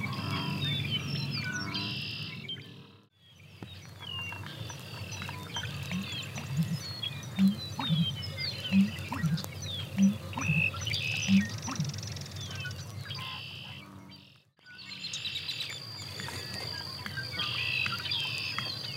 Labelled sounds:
American Bittern (Botaurus lentiginosus)
- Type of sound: song